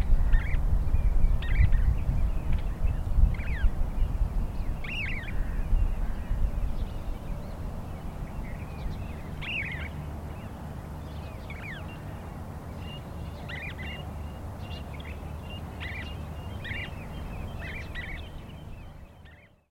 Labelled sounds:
Grey Hypocolius (Hypocolius ampelinus)
- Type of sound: call